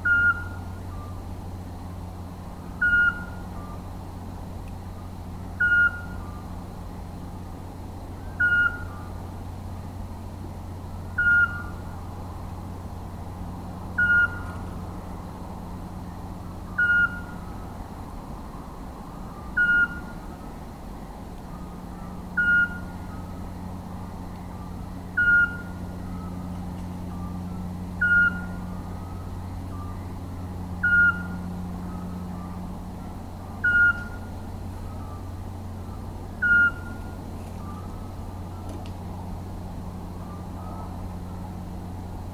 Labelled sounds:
Eurasian Scops Owl (Otus scops)
- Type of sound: song